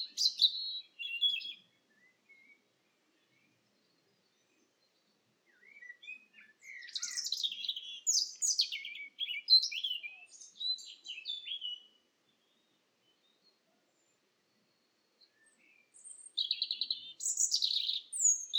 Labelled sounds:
European Robin (Erithacus rubecula)
- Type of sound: song